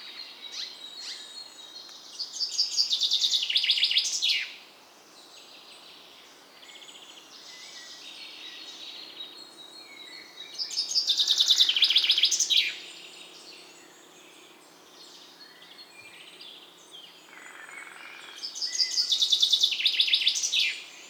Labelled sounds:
Common Chaffinch (Fringilla coelebs)
- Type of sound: call